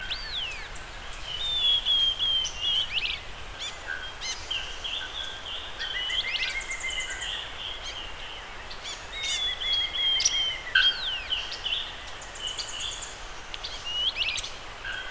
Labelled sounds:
Long-tailed Tyrant (Colonia colonus)